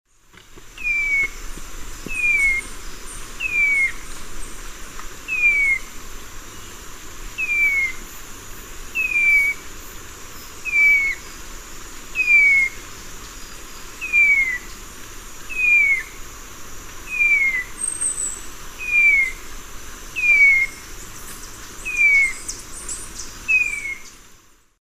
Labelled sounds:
Slaty-capped Shrike-Vireo (Vireolanius leucotis)
- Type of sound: song
- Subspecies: leucotis
- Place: Sucumbíos: 'La Selva Jungle Lodge', n bank Río Napo, Ecuador
- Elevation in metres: 220